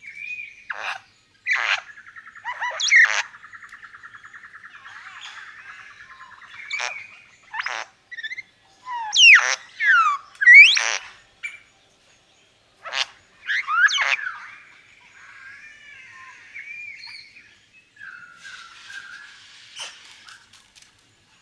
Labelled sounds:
Satin Bowerbird (Ptilonorhynchus violaceus)
- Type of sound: call